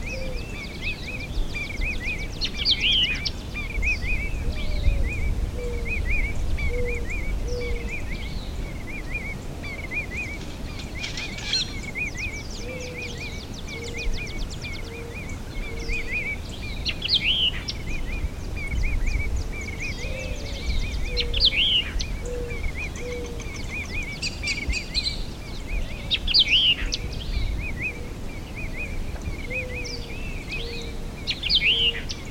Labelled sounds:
White-eyed Vireo (Vireo griseus)
- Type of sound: song